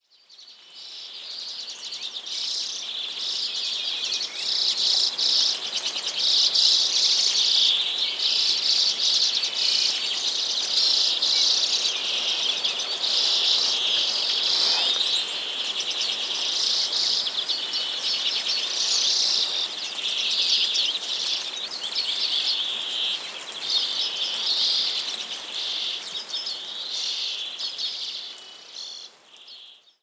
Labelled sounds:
Common Redpoll (Acanthis flammea)
- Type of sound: call
- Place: Neljän Tuulen Tupa, Lapland, Finland
- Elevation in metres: 170
- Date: 2009-06-16 15:00